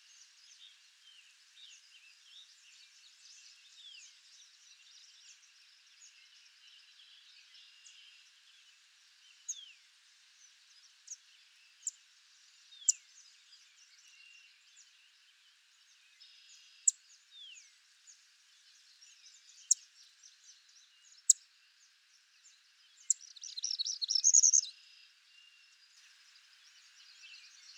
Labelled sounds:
Northern Parula (Setophaga americana)